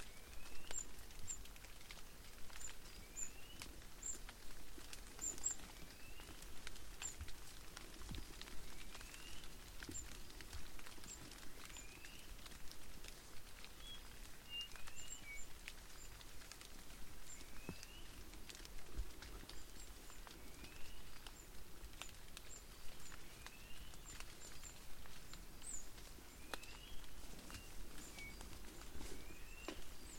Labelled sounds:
Dusky Crimsonwing (Cryptospiza jacksoni)
- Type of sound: call